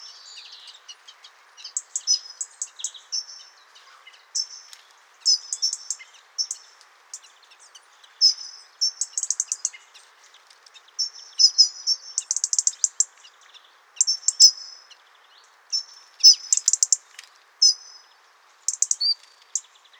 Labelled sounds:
Common Chiffchaff (Phylloscopus collybita)
- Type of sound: alarm call, call
- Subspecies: tristis
- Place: Herblay, Val-d'Oise, Île-de-France, France
- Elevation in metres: 20
- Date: 2021-12-19 09:00